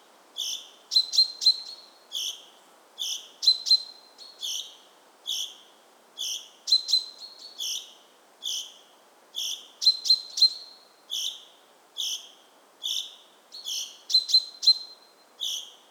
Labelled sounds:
Common Chaffinch (Fringilla coelebs)